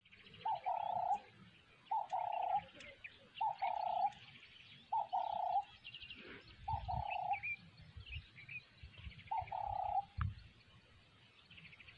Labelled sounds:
Ring-necked Dove (Streptopelia capicola)
- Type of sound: song
- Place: Mandegee farm, oloitoktok, Kenya
- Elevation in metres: 1500
- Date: 2021-02-19 12:40
- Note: near cultivations